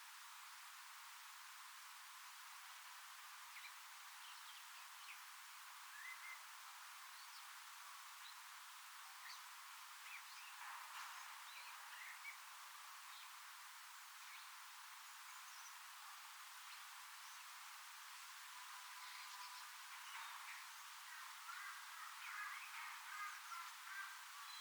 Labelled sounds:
Common Blackbird (Turdus merula)
- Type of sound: song